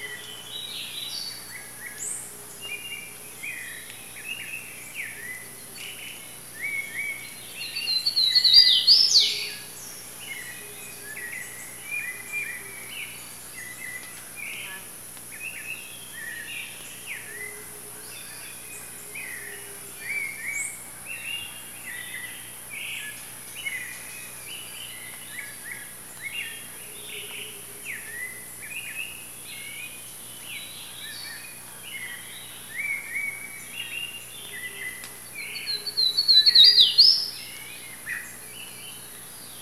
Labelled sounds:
Fan-tailed Warbler (Basileuterus lachrymosus)
- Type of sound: song